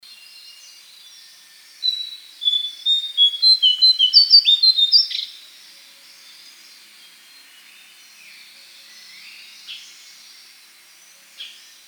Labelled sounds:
Lesser Shortwing (Brachypteryx leucophris)
- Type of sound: song
- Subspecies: leucophris
- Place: Mt Ijen access road, Kabupaten Banyuwangi, Jawa Timur, Indonesia
- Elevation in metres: 1800
- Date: 2019-02-18 06:36